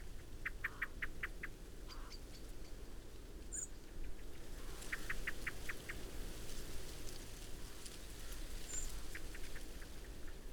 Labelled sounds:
Common Blackbird (Turdus merula)
- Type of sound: call